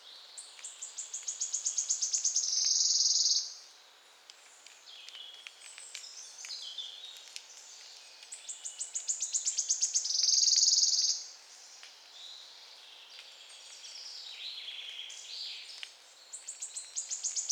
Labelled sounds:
Wood Warbler (Phylloscopus sibilatrix)
- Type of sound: song
- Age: adult
- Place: Kreisfreie Stadt Frankfurt am Main (near Frankfurt am Main), Darmstadt, Hessen, Germany
- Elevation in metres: 120
- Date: 2021-06-06 07:00